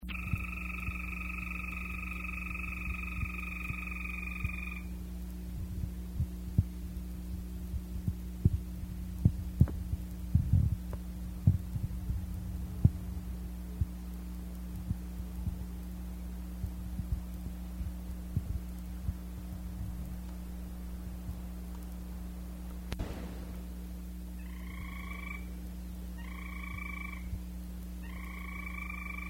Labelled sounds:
Pale-bellied Tapaculo (Scytalopus griseicollis)
- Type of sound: Song
- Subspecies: griseicollis
- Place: Soata (Reserva de Aves para Amazilia castaneiventris y Macroagelaius), Colombia
- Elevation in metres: 2800
- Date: 2005-12-20 08:12